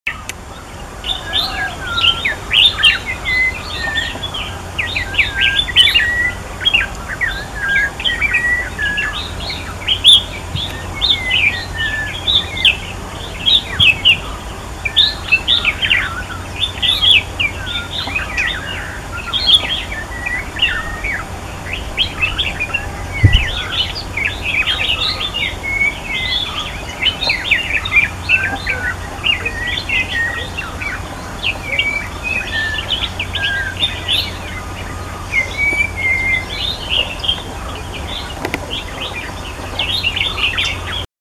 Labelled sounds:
Malabar Whistling Thrush (Myophonus horsfieldii)
- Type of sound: song
- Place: Manipal, India
- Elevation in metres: 100
- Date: 2013-04-07 06:30